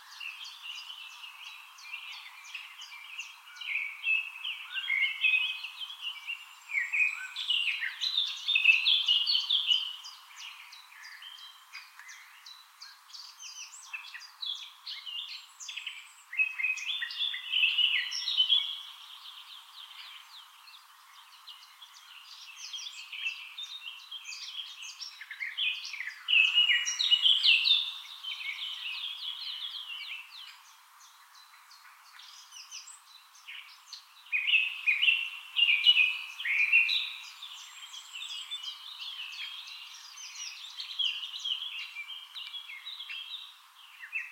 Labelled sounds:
Eurasian Blackcap (Sylvia atricapilla)
- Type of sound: song